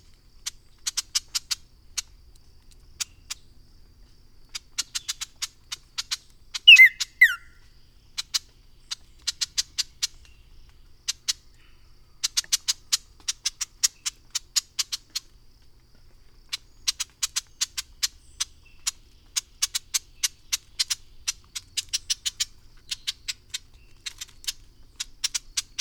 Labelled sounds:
Long-billed Wren (Cantorchilus longirostris)